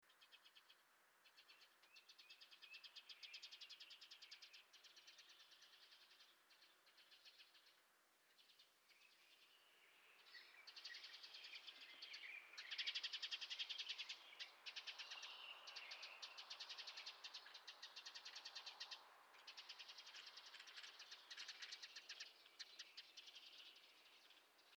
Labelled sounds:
Eurasian Tree Sparrow (Passer montanus)
- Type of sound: alarm call, call
- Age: adult
- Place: Outer Ring Forest Belt, Minhang, Shanghai, China
- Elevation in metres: 10
- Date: 2019-05-12 05:43